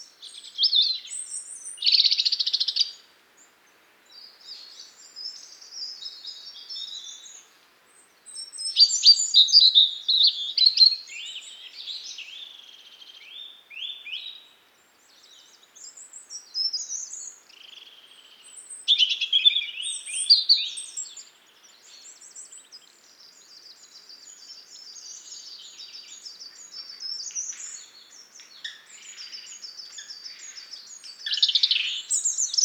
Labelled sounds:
European Robin (Erithacus rubecula)
- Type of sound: song